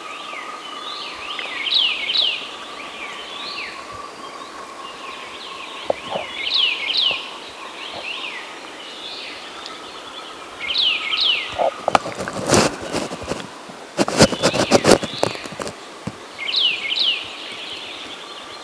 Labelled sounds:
Brown Bullfinch (Pyrrhula nipalensis)
- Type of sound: song